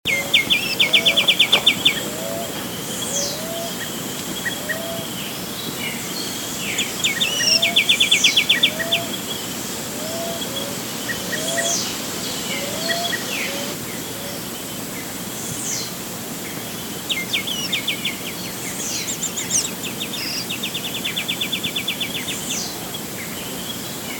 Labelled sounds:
White-winged Becard (Pachyramphus polychopterus)
- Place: Isla de Tierra Bomba, Colombia
- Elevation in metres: 100
- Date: 1996-01-08